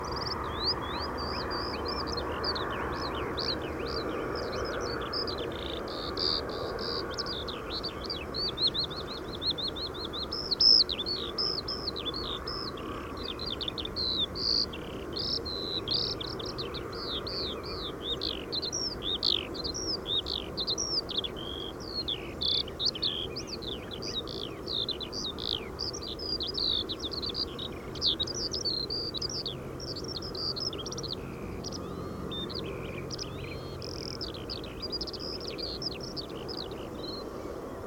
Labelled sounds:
Eurasian Skylark (Alauda arvensis)
- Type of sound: song
- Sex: male
- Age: adult
- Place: Arrondissement de Jonzac (near Pommiers-Moulons), Charente-Maritime, Nouvelle-Aquitaine, France
- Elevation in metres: 50
- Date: 2022-04-12 08:30